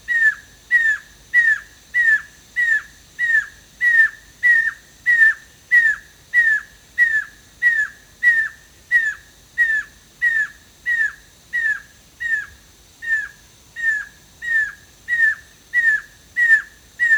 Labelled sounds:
Black-throated Wren-Babbler (Turdinus atrigularis)
- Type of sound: song